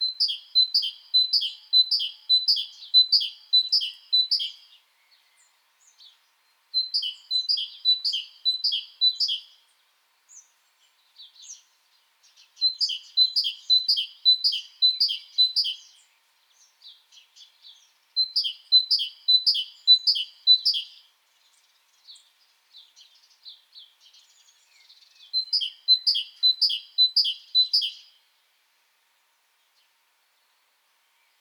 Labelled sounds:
Great Tit (Parus major)
- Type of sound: song